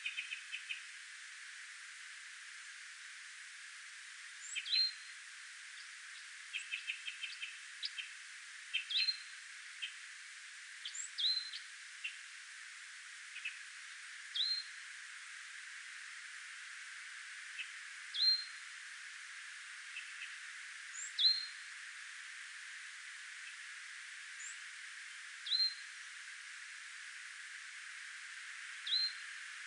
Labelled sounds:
Coal Tit (Periparus ater)
- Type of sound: call